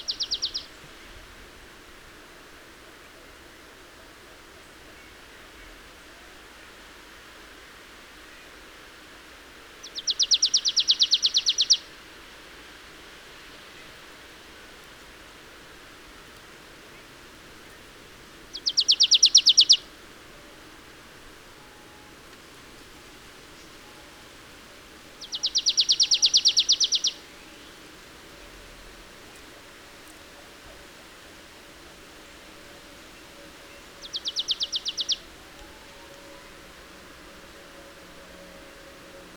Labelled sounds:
Marsh Tit (Poecile palustris)
- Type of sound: song